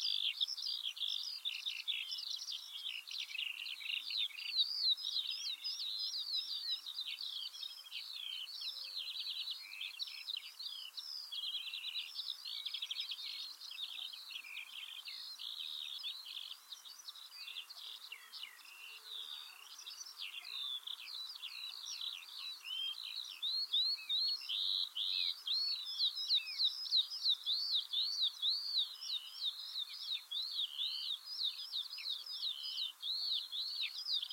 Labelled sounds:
Eurasian Skylark (Alauda arvensis)